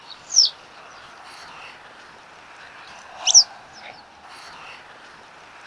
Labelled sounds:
Western Yellow Wagtail (Motacilla flava)
- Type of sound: call
- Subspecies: lutea
- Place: Jahara pool reserve, Kuwait
- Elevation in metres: 0
- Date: 2008-04-06 07:00